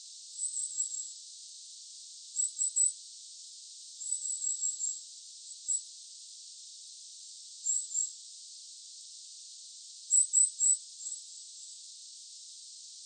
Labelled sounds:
Goldcrest (Regulus regulus)
- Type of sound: call